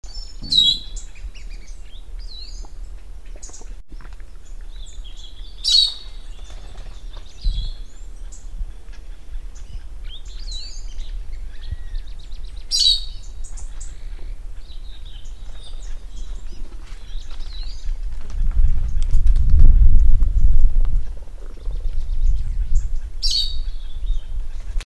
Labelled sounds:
Andean Slaty Thrush (Turdus nigriceps)
- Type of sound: call
- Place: Quebrada Shambo, Zona Reservada Laquipampa, Ferrenafe, Lambayeque, Peru
- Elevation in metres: 1800
- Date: 2006-02-18 13:50